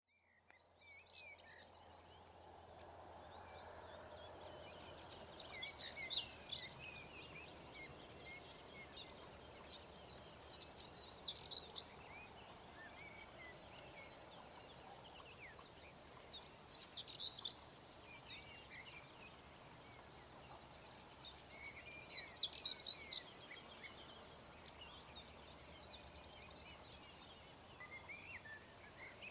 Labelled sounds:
European Stonechat (Saxicola rubicola)
- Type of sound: song
- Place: Versante delle Malecoste, Provincia dell'Aquila, Abruzzo, Italy
- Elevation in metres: 1400
- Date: 2022-06-02 07:00
- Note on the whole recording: Singing from a Juniper bush